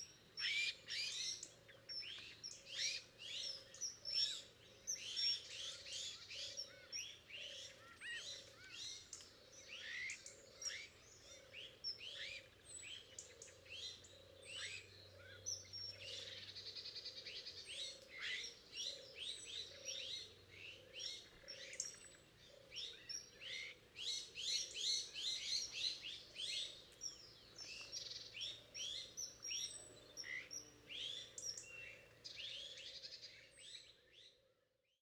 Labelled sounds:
Common Kingfisher (Alcedo atthis)
- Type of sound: call